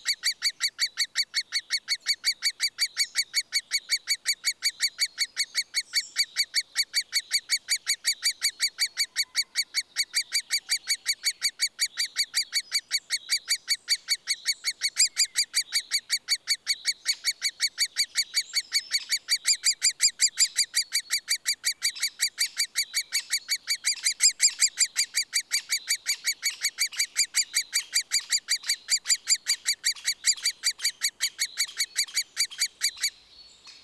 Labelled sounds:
Great Spotted Woodpecker (Dendrocopos major)
- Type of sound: begging call